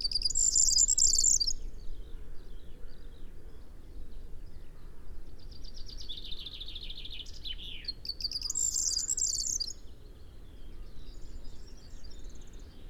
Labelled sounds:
Corn Bunting (Emberiza calandra)
- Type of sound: song